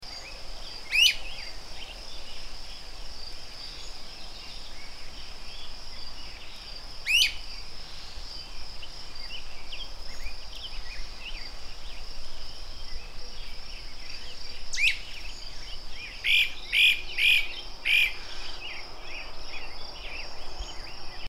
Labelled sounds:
Great Crested Flycatcher (Myiarchus crinitus)
- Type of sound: call
- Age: adult
- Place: Oxbow SWA, Otero County, Colorado, United States
- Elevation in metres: 1200
- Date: 2020-05-23 08:46
- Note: Wheep and harsh breep calls from very close bird near entrance to SWA